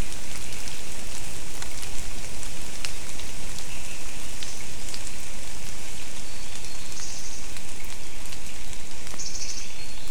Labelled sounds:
Black-and-orange Flycatcher (Ficedula nigrorufa)
- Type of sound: call